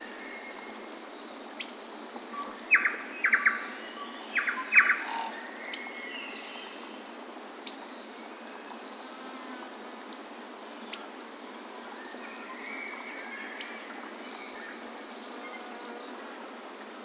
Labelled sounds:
New Zealand Bellbird (Anthornis melanura)
- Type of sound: call
- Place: Bullock Creek Road, Paparoa National Park, Buller District, West Coast, New Zealand
- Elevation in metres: 90
- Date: 2014-01-04 18:00